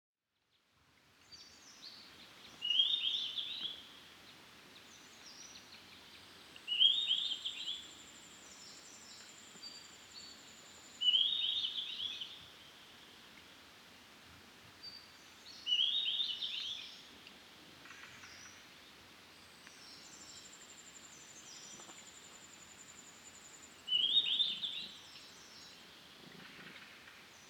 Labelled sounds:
White-browed Bush Robin (Tarsiger indicus)
- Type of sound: song
- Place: near Mangengoth, Helambu region, Nepal
- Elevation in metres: 3300
- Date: 2023-03-10 08:30